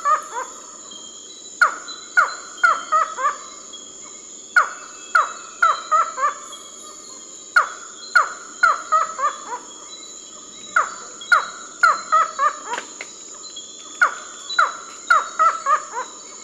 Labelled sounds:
Cryptic Forest Falcon (Micrastur mintoni)
- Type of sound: complex song